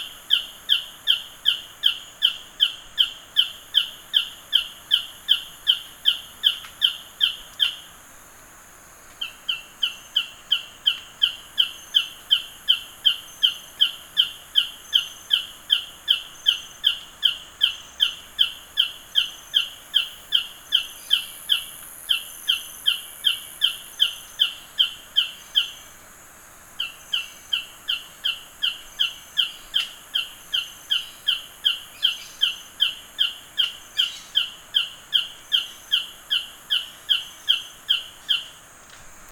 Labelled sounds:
Choco Tapaculo (Scytalopus chocoensis)
- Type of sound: song